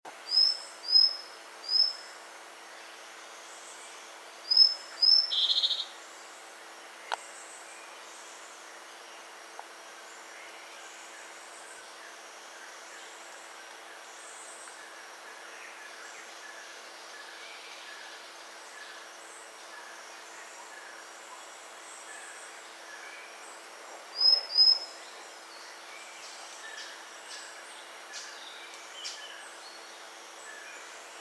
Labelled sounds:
Palawan Flycatcher (Ficedula platenae)
- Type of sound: song
- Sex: male
- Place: Palawan; Iwahig, Philippines
- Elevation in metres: 50
- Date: 2010-04-24